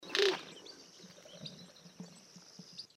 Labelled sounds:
Greater Roadrunner (Geococcyx californianus)
- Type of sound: bill rattle
- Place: San Simon Cienega, Cochise County, Arizona, United States
- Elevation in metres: 1100
- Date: 2014-09-06 07:00